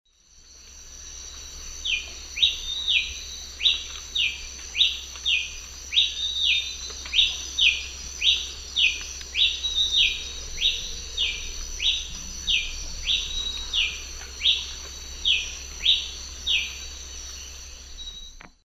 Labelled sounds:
Masked Crimson Tanager (Ramphocelus nigrogularis)
- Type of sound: song
- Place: Sucumbíos: 'Sacha Lodge', n bank Río Napo, Ecuador
- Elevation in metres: 220
- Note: Moore et al. 2013: Bird Sounds of Ecuador DVD Early morning